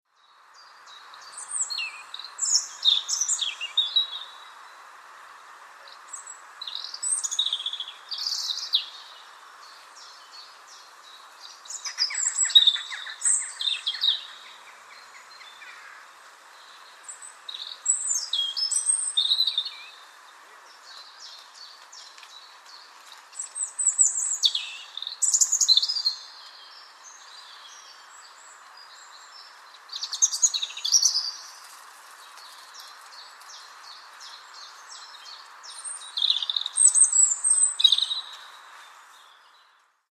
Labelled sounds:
European Robin (Erithacus rubecula)
- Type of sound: song
- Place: Genneper Parken, Eindhoven, Noord-Brabant, Netherlands
- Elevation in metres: 20
- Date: 2020-03-14 11:04